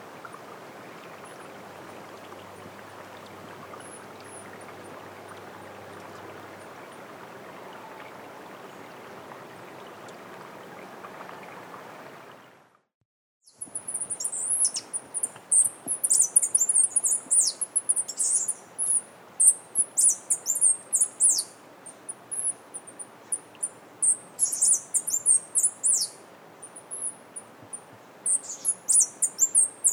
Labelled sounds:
Chestnut-capped Brushfinch (Arremon brunneinucha)